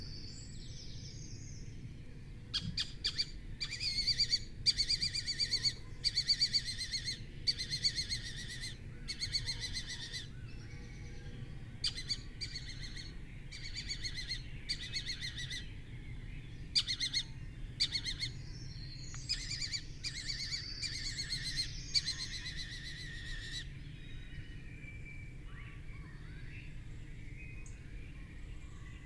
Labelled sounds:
Little Owl (Athene noctua)
- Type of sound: call
- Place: Ryedale District (near Helperthorpe), North Yorkshire, England, United Kingdom
- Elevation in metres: 70
- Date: 2017-03-25 04:12
- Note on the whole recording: Little owl call ... not filtered ... parabolic ... background noise ... recorded close to nest site